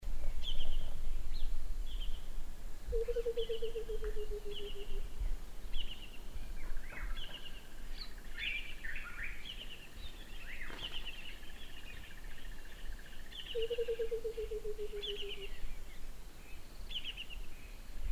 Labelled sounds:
Burchell's Coucal (Centropus burchellii)
- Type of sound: song
- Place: Mpala Safari Lodge, South Africa
- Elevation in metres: 360
- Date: 2018-11-12 06:30